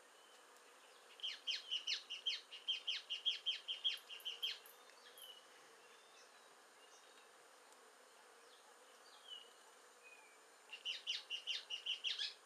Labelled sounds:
Rusty-backed Spinetail (Cranioleuca vulpina)